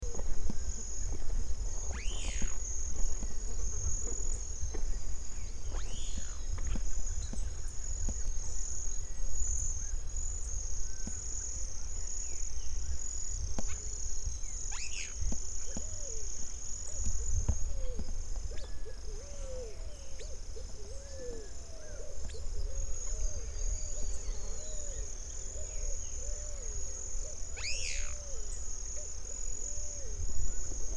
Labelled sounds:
Large-tailed Antshrike (Mackenziaena leachii)
- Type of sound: song
- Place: Forestal Belga (Cruce Caballero), San Pedro, Misiones, Argentina
- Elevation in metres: 420
- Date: 2019-10-13 10:00
- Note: BLL522-27 "AVES ARGENTINAS/AOP Inventario Fauna"